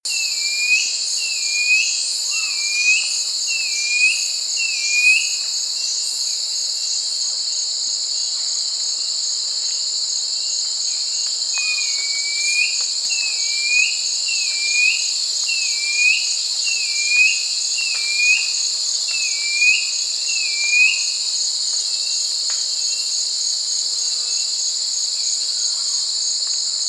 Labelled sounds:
Cinereous Mourner (Laniocera hypopyrra)
- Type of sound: song
- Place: Reserva Natural Palmarí, Rio Javarí, AM, Brazil
- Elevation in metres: 80
- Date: 2018-09-09 14:00